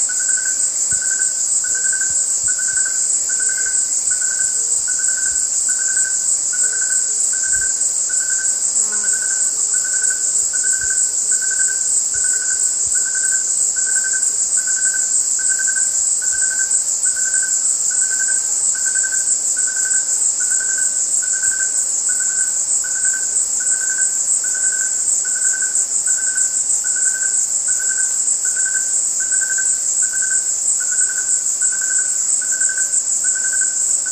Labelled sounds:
Green Tinkerbird (Pogoniulus simplex)
- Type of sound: song